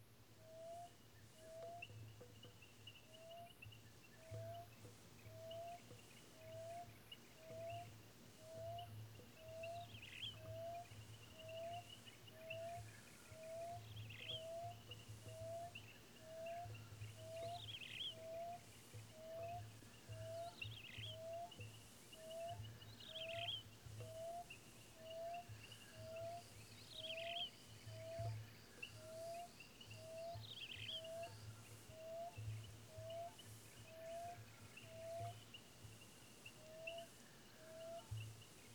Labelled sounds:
Red-chested Flufftail (Sarothrura rufa)
- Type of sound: song
- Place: Troutbeck Inn, Nyanga, Zimbabwe
- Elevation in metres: 2000
- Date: 1977-11-18 08:00